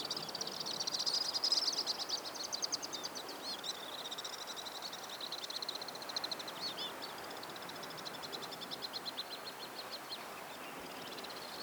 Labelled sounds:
Alpine Swift (Tachymarptis melba)
- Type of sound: flight call